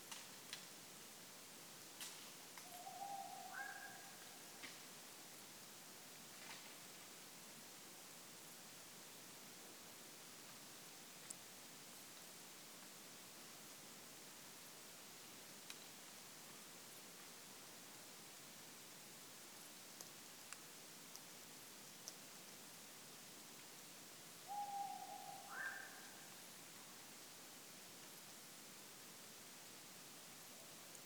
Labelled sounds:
Black-crowned Night Heron (Nycticorax nycticorax)
- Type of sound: nocturnal flight call